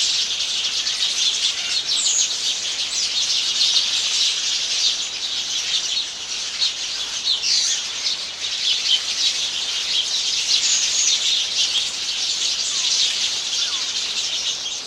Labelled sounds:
House Sparrow (Passer domesticus)
- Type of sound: call